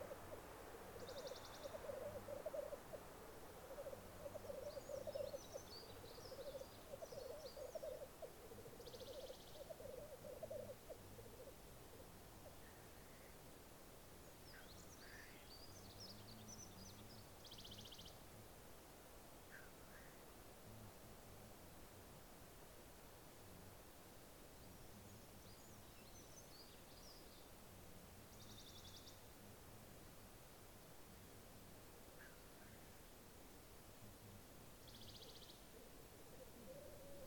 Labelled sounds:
Black Grouse (Lyrurus tetrix)
- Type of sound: song